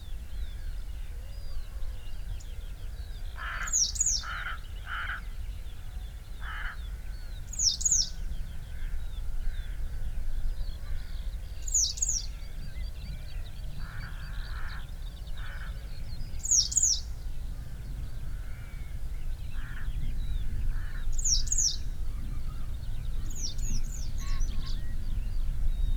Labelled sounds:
Western Yellow Wagtail (Motacilla flava)